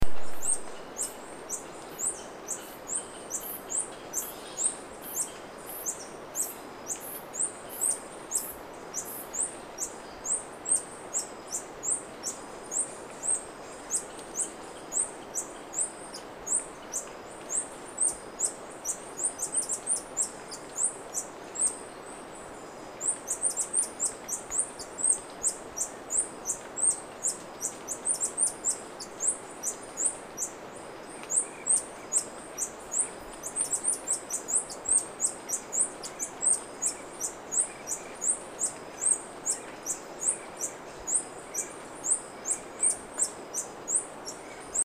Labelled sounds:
Grey-chinned Hermit (Phaethornis griseogularis)
- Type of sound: lek
- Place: Aguas Verdes, Peru
- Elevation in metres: 1037
- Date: 2009-07-06 11:30